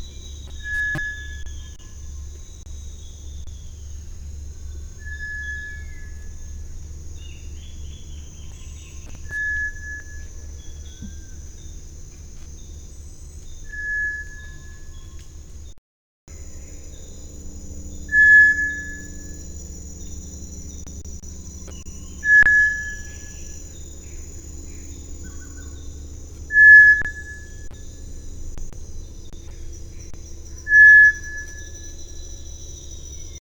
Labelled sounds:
Cinereous Tinamou (Crypturellus cinereus)
- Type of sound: song